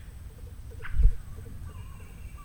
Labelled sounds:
Scarlet-rumped Cacique (Cacicus microrhynchus)
- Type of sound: wing whirrs
- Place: Pipeline Road, Soberania National Park, Panama
- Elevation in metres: 50
- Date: 2017-04-05 09:22